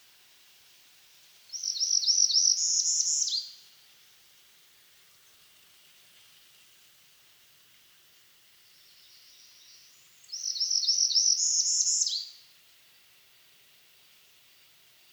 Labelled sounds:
Northern Parula (Setophaga americana)
- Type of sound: song